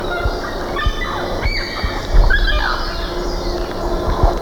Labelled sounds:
Northern Mealy Amazon (Amazona guatemalae)
- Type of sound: call
- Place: Carara NP, Puntarenas Prov., Costa Rica
- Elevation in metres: 260
- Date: 1996-03-04